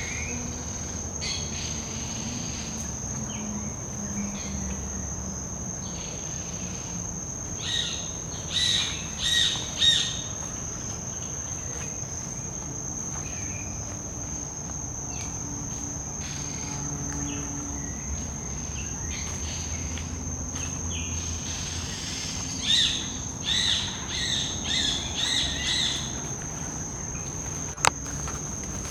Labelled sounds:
Roadside Hawk (Rupornis magnirostris)
- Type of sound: song